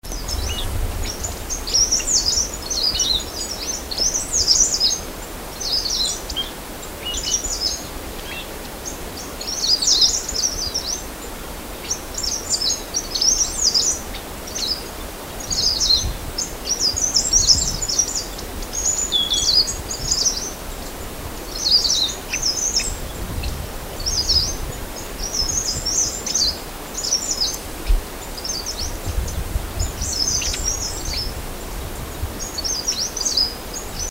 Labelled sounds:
Grey-hooded Warbler (Phylloscopus xanthoschistos)
- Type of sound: song
- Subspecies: xanthoschistos
- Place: Rhododendron forest, Vinyak, Uttarakhand, India
- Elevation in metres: 2200
- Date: 2011-03-02